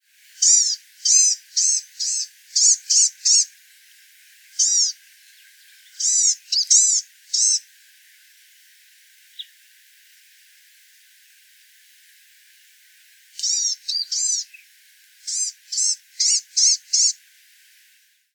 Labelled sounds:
Blue-grey Gnatcatcher (Polioptila caerulea)
- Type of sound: call
- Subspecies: amoenissima
- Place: Goshen, Bingham County, Idaho, United States
- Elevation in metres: 1550
- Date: 2011-06-10 16:09